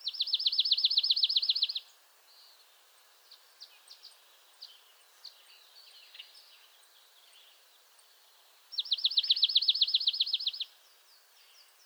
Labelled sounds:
Dark-eyed Junco (Junco hyemalis)
- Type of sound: song